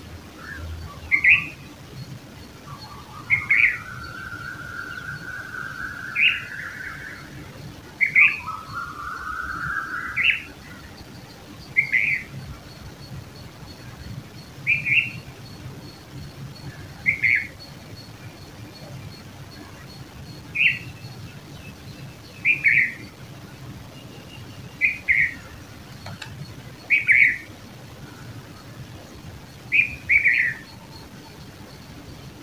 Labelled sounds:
Red-vented Bulbul (Pycnonotus cafer)